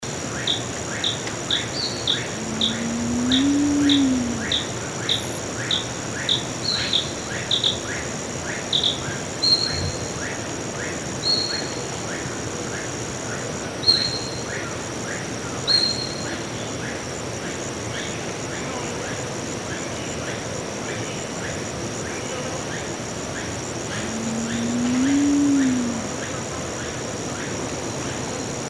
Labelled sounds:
Red-knobbed Imperial Pigeon (Ducula rubricera)
- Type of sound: song
- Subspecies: rufigula
- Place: mid Baranaigasi Ridge, Makira, Solomon Islands
- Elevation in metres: 550
- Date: 2006-12-05 09:00
- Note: Not seen. Tape ref. B 100-104